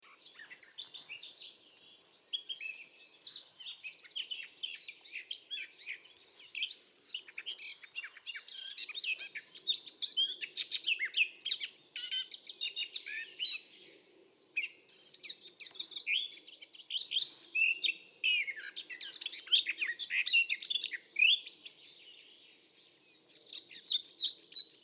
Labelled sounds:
Eurasian Blackcap (Sylvia atricapilla)
- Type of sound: imitation, song
- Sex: male
- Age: adult
- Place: Stange, Hedmark, Norway
- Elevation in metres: 150
- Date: 2022-05-02 07:37
- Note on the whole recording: Imitations of Turdus philaris at 0:43- 0:46 and Turdus merula at 0:50 - 0:52